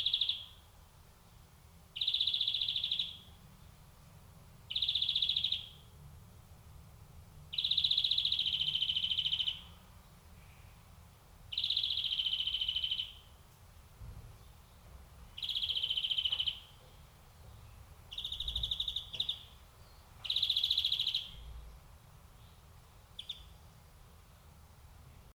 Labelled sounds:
European Greenfinch (Chloris chloris)
- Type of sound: song